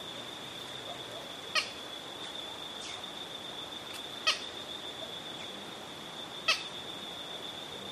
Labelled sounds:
Bicolored Hawk (Accipiter bicolor)
- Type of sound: call
- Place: Cláudio, Minas Gerais, Brazil
- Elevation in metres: 850
- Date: 2013-04-29 10:00